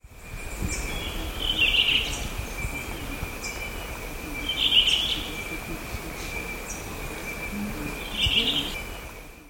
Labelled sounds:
Glossy-black Thrush (Turdus serranus)
- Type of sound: song
- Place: La Mucuy, Sierra Nevada NP, Merida, Venezuela
- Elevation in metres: 1700